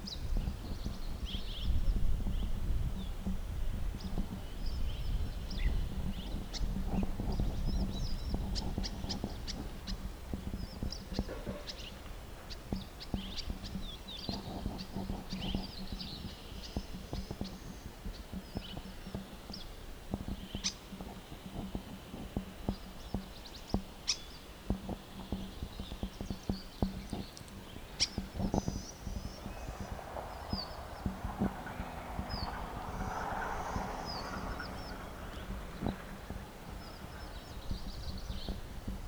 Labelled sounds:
Gurney's Sugarbird (Promerops gurneyi)
- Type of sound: call